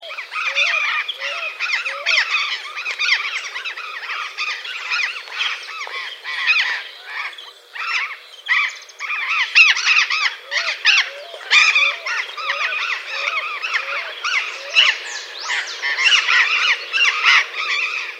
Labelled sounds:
Burrowing Parrot (Cyanoliseus patagonus)
- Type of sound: call
- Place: Salta, near Cafayate, Argentina
- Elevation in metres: 1604
- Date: 2008-12-18 08:00